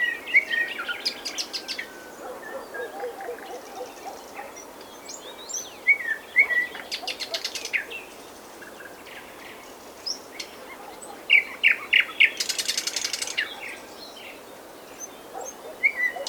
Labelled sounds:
Common Nightingale (Luscinia megarhynchos)
- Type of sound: song